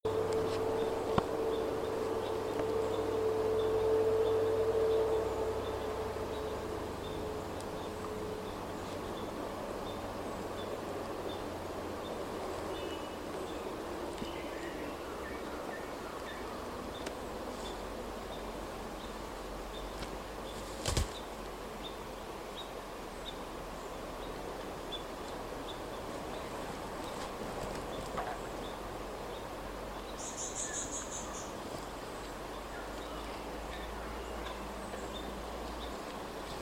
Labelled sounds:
Common Smoky Honeyeater (Melipotes fumigatus)
- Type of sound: call, traffic
- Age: adult
- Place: Kumul Lodge, Enga province, Papua New Guinea
- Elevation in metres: 2800
- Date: 2010-07-27 15:00
- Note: Quiet and persistent contact calls